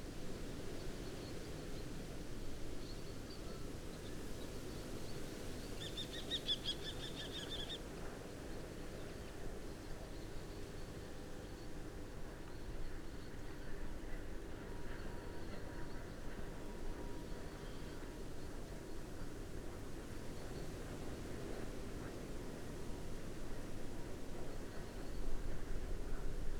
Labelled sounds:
Common Kestrel (Falco tinnunculus)